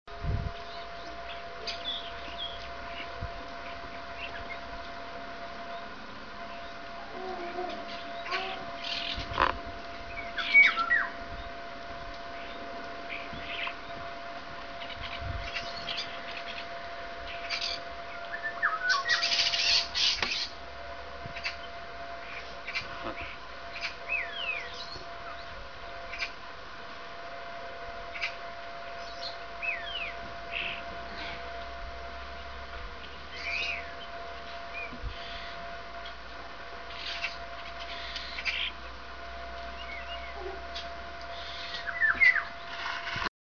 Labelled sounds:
Eurasian Golden Oriole (Oriolus oriolus)
- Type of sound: Song
- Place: Castelsagrat, France
- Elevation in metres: 400
- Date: 2011-07-01 11:00